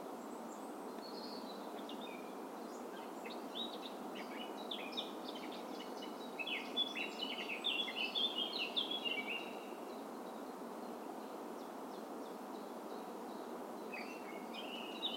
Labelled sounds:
Eurasian Blackcap (Sylvia atricapilla)
- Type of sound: song